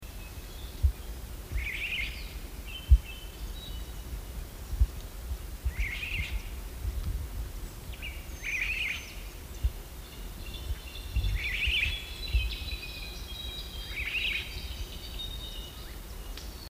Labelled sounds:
White-throated Jay (Cyanolyca mirabilis)
- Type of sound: song
- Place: El Asoleadero, 5 Km al suroeste del Ejido Carrizal de Bravo A 40 Km (e, Mexico
- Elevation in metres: 2435
- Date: 2003-04-21 8:25
- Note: No. Catalogo: MZFC0062. MZFC, UNAM